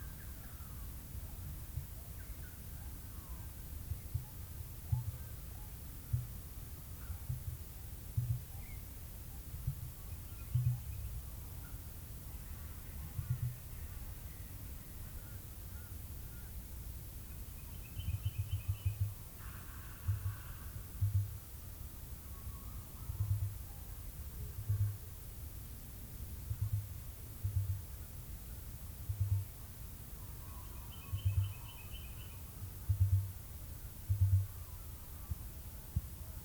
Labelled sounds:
Emu (Dromaius novaehollandiae)
- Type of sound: drumming